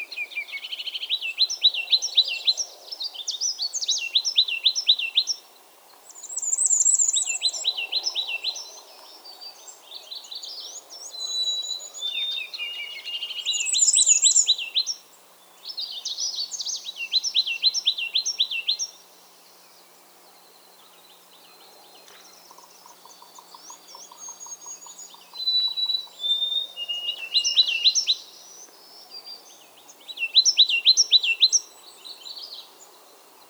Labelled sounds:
Ruby-crowned Kinglet (Corthylio calendula)